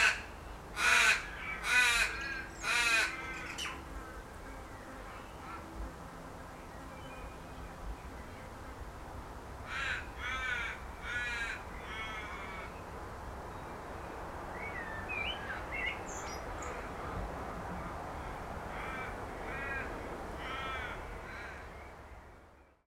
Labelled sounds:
Little Raven (Corvus mellori)